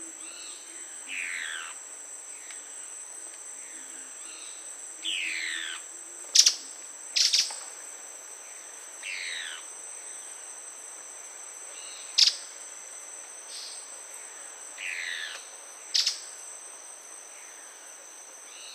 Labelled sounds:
Bicolored Antbird (Gymnopithys bicolor)
- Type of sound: call
- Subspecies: bicolor
- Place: Achiote Road, Colón Province, Panama
- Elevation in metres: 30
- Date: 2019-01-27 16:00